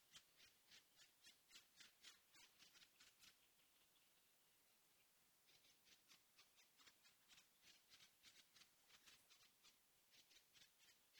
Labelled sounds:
Eurasian Reed Warbler (Acrocephalus scirpaceus)
- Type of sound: song